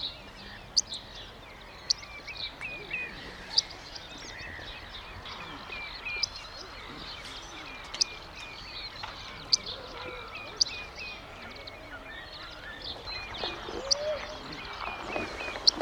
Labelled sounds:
Corn Bunting (Emberiza calandra)
- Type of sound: call